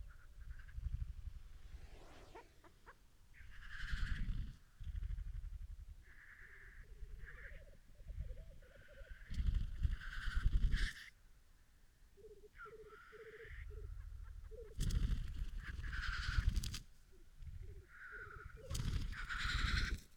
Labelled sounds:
Black Grouse (Lyrurus tetrix)